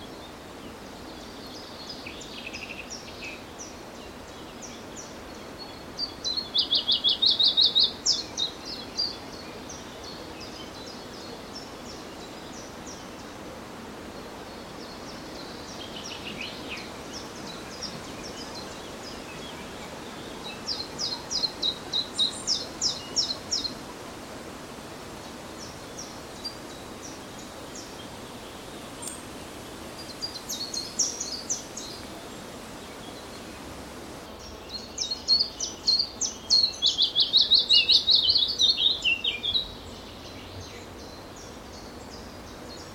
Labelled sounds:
Common Chiffchaff (Phylloscopus collybita)